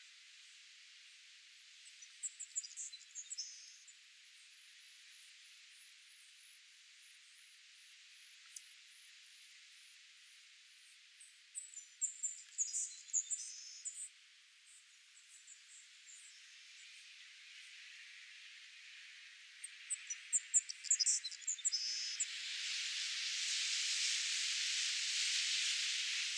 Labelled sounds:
Savannah Sparrow (Passerculus sandwichensis)